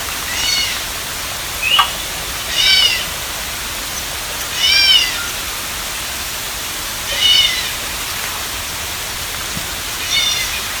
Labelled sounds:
Grey Catbird (Dumetella carolinensis)
- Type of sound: call
- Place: Lighthouse Rd., St. Marks National Wildlife Refuge, Wakulla County, Florida, United States
- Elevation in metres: 0
- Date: 2016-12-30 18:00